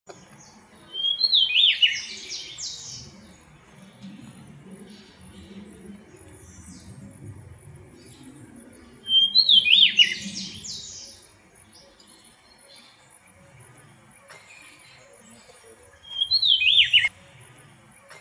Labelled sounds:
Speckle-breasted Wren (Pheugopedius sclateri)
- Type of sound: song
- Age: adult
- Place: Anapoima, Cundinamarca, Colombia
- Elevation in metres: 800
- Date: 2019-11-24 08:00